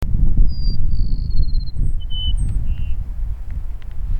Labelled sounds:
Cassin's Sparrow (Peucaea cassinii)
- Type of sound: song
- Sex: male
- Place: North Plains south of El Malpais National Monument and Conservation Area, Hwy 171, Grants, Cibola County, New Mexico, United States
- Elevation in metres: 2200
- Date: 2016-06-26 12:00
- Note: Singing during flight display from fence at pullout along highway